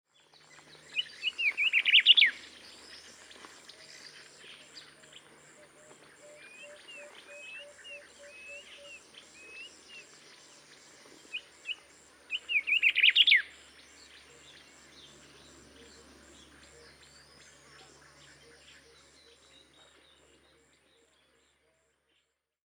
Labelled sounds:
Whistling Cisticola (Cisticola lateralis)
- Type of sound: song
- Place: Kakum NP, Ghana
- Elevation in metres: 140
- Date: 2017-11-06 09:59